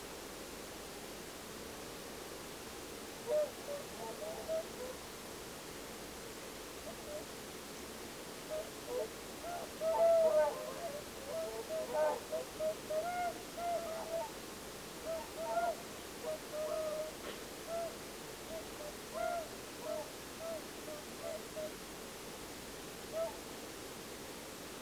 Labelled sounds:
Whooper Swan (Cygnus cygnus)